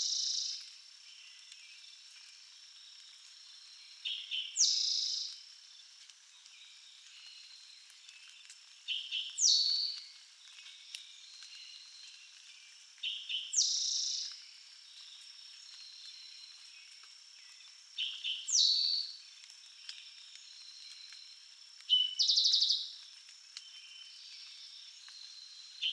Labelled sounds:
Spotted Towhee (Pipilo maculatus)
- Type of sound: song